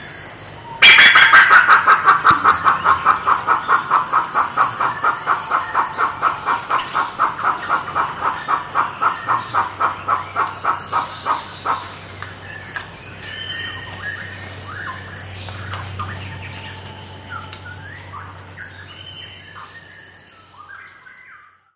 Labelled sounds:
Malayan Peacock-Pheasant (Polyplectron malacense)
- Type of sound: call